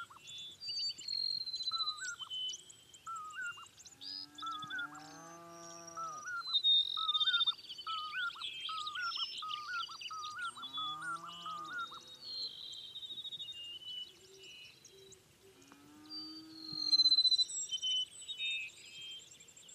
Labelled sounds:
Common Poorwill (Phalaenoptilus nuttallii)
- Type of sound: song